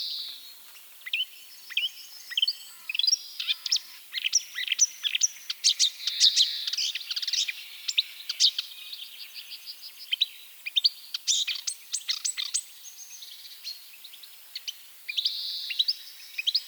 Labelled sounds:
Marsh Warbler (Acrocephalus palustris)
- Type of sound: song